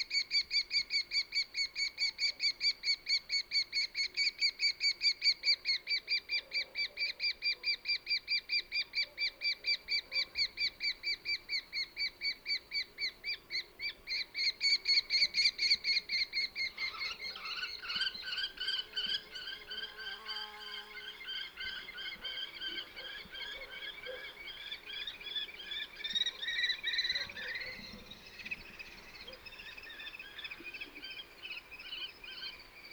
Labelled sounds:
Common Kestrel (Falco tinnunculus)
- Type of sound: begging call